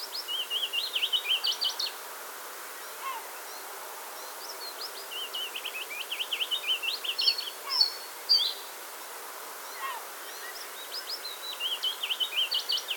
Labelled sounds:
Willow Warbler (Phylloscopus trochilus)
- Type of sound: song